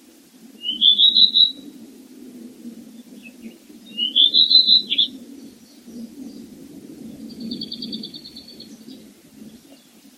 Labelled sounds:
Common Redstart (Phoenicurus phoenicurus)
- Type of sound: song